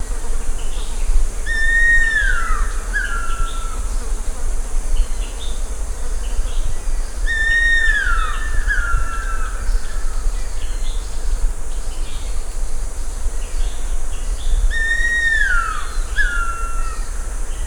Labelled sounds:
Cuckoo Roller (Leptosomus discolor)
- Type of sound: song
- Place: Ampijoroa Station, Ankarafonsika NP, Mahajanga Prov., Madagascar
- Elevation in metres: 70
- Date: 2020-12-20 10:40